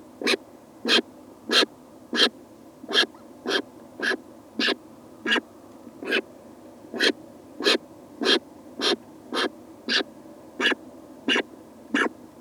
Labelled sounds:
Snow Petrel (Pagodroma nivea)
- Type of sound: call